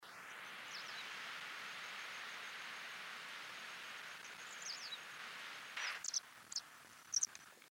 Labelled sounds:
Hellmayr's Pipit (Anthus hellmayri)
- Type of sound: song perched, calls flight
- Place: Praia de Ibiraquera - Imbituba, Santa Catarina, Brazil
- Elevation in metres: 5
- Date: 2008-01-08 06:50
- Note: DCB 600-3; beside the sea, on sand, size like Anthus correndera or Anthus hellmayri